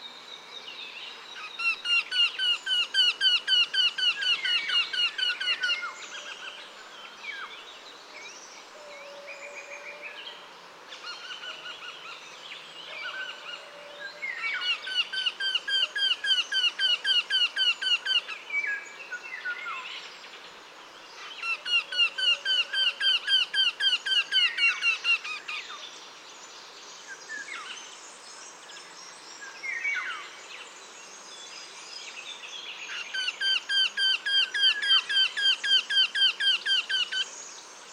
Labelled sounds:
Eurasian Wryneck (Jynx torquilla)
- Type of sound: song